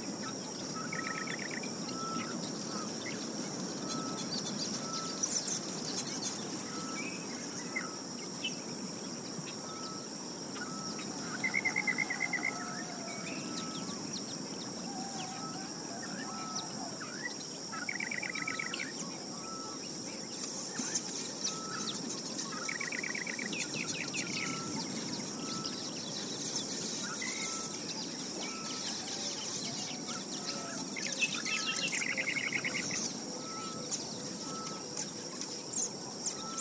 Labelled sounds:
Lesser Swamp Warbler (Acrocephalus gracilirostris)
- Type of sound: call